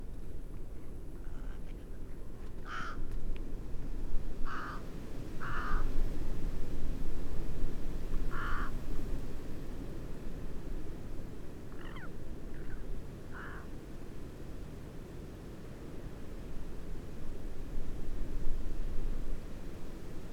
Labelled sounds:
Rook (Corvus frugilegus)
- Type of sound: call, flight call
- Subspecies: frugilegus
- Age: adult
- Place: Ryedale District (near West Lutton), North Yorkshire, England, United Kingdom
- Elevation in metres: 100
- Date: 2020-10-25 07:46
- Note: Rook call ... dpa 4060s in parabolic to MixPre 3 ... not edited ... background noise